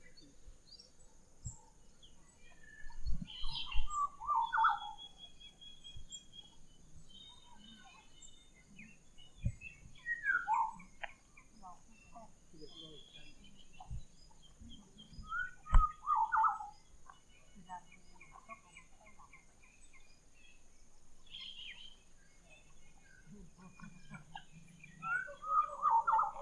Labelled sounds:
Andaman Shama (Copsychus albiventris)
- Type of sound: song
- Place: Chidiya Tapu, South Andaman, Andaman and Nicobar Islands, India
- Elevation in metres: 60
- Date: 2019-04-29 17:30